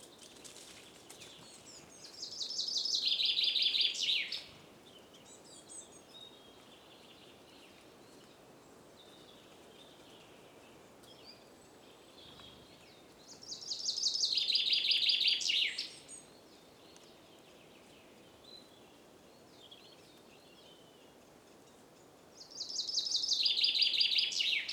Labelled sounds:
Common Chaffinch (Fringilla coelebs)
- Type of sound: song